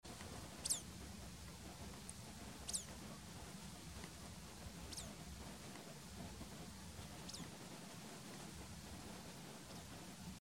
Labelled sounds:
Spot-billed Ground Tyrant (Muscisaxicola maculirostris)
- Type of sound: call, song
- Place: Andes (near Llacao), Cuenca, Azuay, Ecuador
- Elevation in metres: 2700
- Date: 2019-09-19 06:30